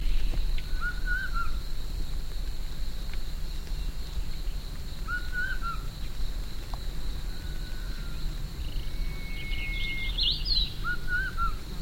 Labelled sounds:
Streak-breasted Scimitar Babbler (Pomatorhinus ruficollis)
- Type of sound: song
- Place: Hunan province, Bai Yun Zhen, China
- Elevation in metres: 150
- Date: 2010-06-24